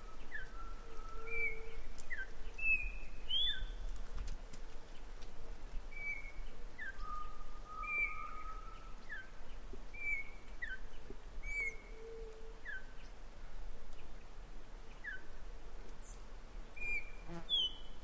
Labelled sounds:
Orange-backed Troupial (Icterus croconotus)
- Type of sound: song